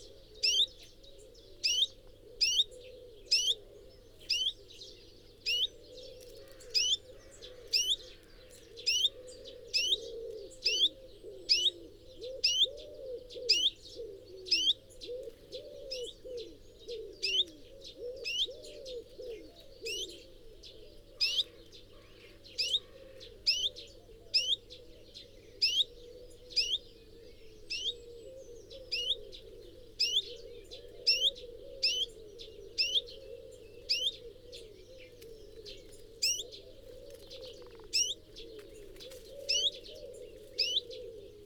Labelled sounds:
Common Chiffchaff (Phylloscopus collybita)
- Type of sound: call